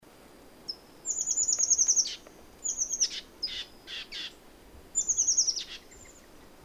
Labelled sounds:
Oak Titmouse (Baeolophus inornatus)
- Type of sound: call
- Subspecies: inornatus
- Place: Pinnacles National Park, San Benito, California, United States
- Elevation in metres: 400
- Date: 2010-08-07 18:56